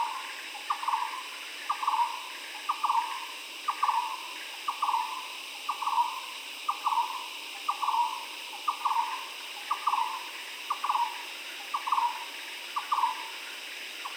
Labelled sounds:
Black-browed Barbet (Psilopogon oorti)
- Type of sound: song